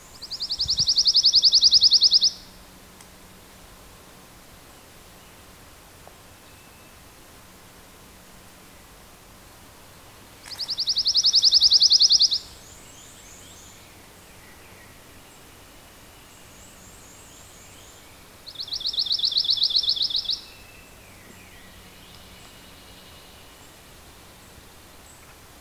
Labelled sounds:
Pine Warbler (Setophaga pinus)
- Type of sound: song